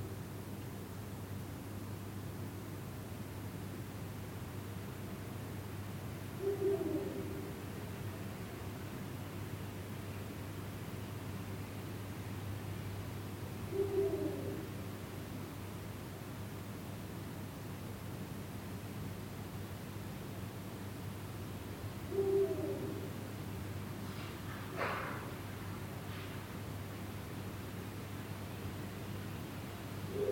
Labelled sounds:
Eurasian Eagle-Owl (Bubo bubo)